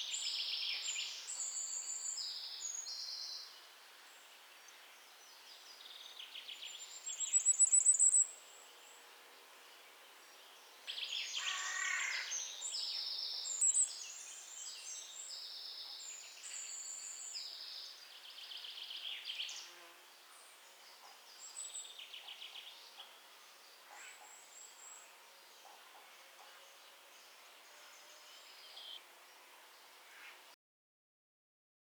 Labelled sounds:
Grey Heron (Ardea cinerea)